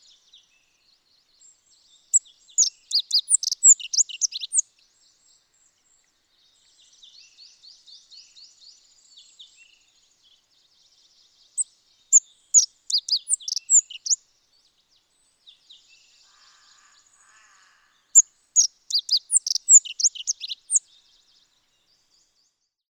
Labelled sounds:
Rock Bunting (Emberiza cia)